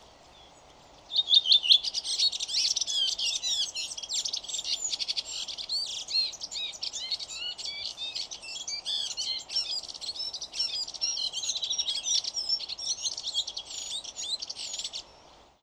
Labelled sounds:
Redwing (Turdus iliacus)
- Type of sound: song